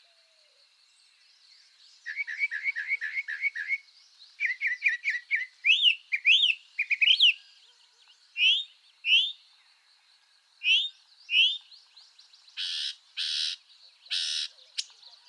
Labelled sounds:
Northern Mockingbird (Mimus polyglottos)